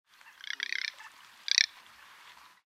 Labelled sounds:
Garganey (Spatula querquedula)
- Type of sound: call
- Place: Keoladeo National Park, Bharatpur, Rajasthan, India
- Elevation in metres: 170
- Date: 2019-02-19 11:15